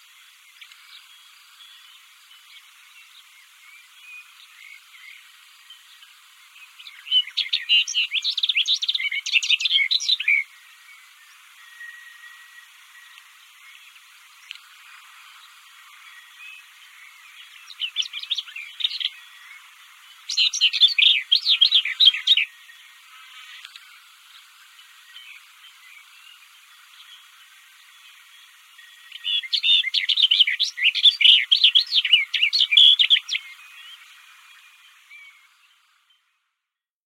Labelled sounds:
Barred Warbler (Curruca nisoria)
- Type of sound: song